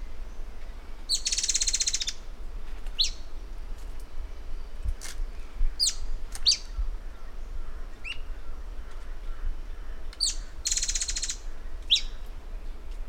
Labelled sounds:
Ferruginous Antbird (Drymophila ferruginea)
- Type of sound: call